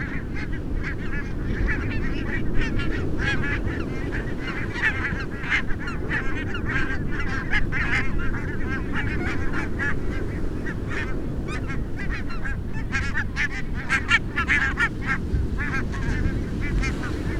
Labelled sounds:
Barnacle Goose (Branta leucopsis)
- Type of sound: flight call